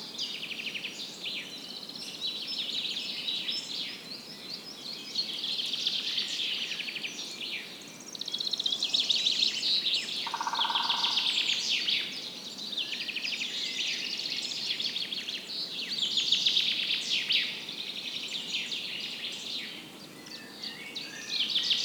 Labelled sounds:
Great Spotted Woodpecker (Dendrocopos major)
- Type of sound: drumming